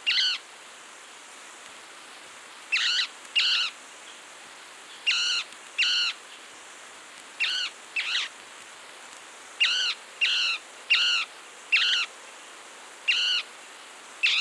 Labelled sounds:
Black-hooded Antwren (Formicivora erythronotos)
- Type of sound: call